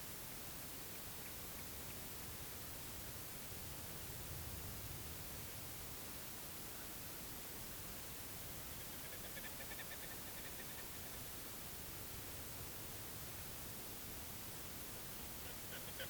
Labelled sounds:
Magellanic Snipe (Gallinago magellanica)